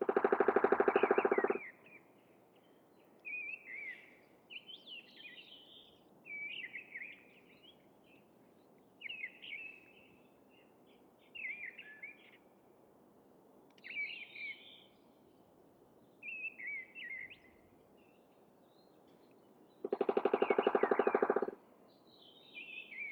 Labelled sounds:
Black Woodpecker (Dryocopus martius)
- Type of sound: drumming